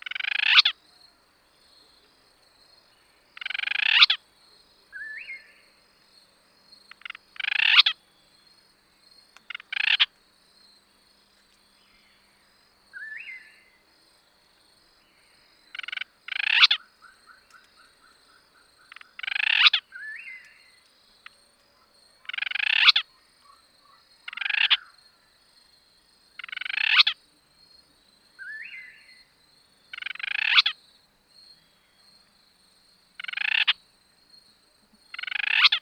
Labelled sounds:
White-throated Flycatcher (Empidonax albigularis)
- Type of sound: song